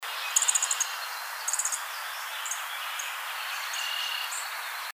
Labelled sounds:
Dark-eyed Junco (Junco hyemalis)
- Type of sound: call, flight call
- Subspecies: hyemalis
- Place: Morton Arboretum, DuPage County, Illinois, United States
- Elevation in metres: 220
- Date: 2016-04-23 08:47